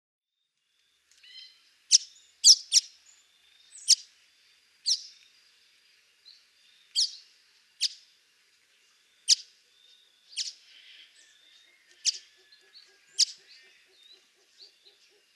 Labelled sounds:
Rüppell's Weaver (Ploceus galbula)
- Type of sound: call
- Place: Simbo resort, Lake Langano, Ethiopia
- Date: 2015-12-08 7:00
- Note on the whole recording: ID certainty 90%. Female